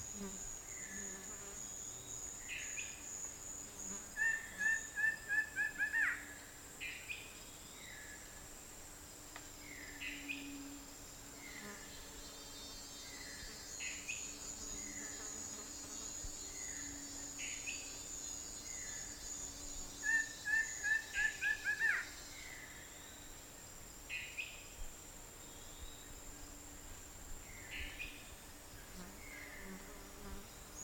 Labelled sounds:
Mouse-colored Antshrike (Thamnophilus murinus)